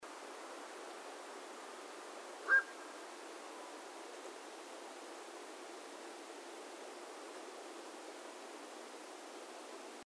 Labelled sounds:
Black-crowned Night Heron (Nycticorax nycticorax)
- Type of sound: call, flight call, nocturnal flight call
- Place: Mortel, Mook en Middelaar, Limburg, Netherlands
- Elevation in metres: 20
- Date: 2022-09-26 02:39